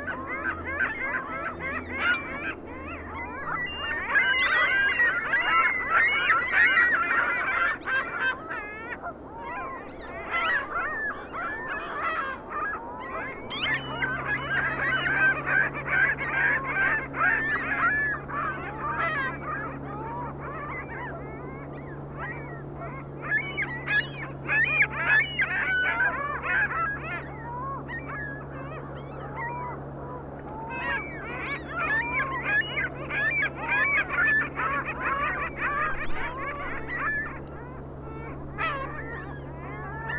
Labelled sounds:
Ring-billed Gull (Larus delawarensis)
- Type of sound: call